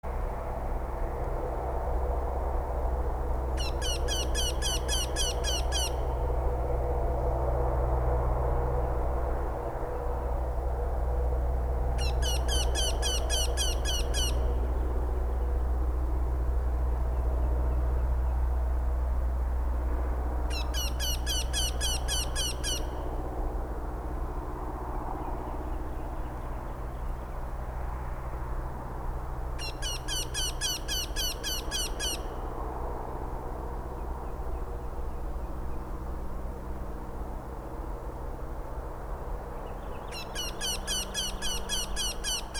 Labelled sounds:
Eurasian Wryneck (Jynx torquilla)
- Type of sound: song
- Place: Surgutsky District, Khanty-Mansiyskiy avtonomnyy okrug, Russian Federation
- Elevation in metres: 60
- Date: 2018-05-29 05:30